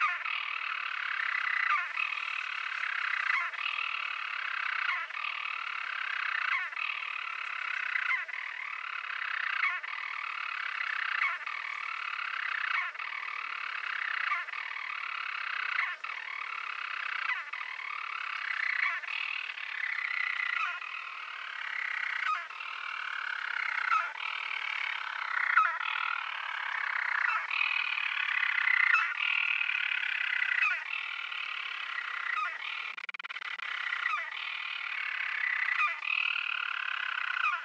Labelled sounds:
European Storm Petrel (Hydrobates pelagicus)